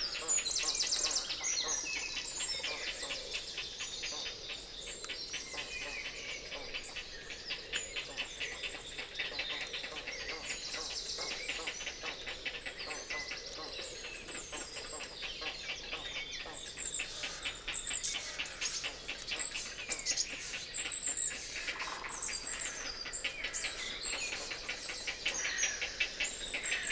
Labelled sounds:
Grey Heron (Ardea cinerea)